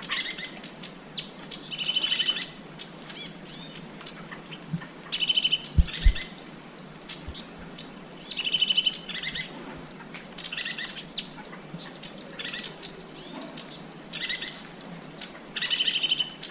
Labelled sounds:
Green-chinned Euphonia (Euphonia chalybea)
- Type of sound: song